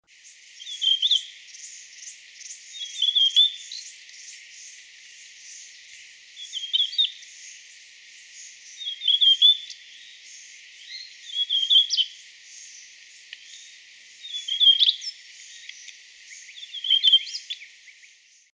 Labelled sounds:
Glossy-black Thrush (Turdus serranus)
- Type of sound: song
- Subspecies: fuscobrunneus
- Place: Pichincha: Tandayapa ridge 3 km SSW Tandayapa, Ecuador
- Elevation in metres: 2100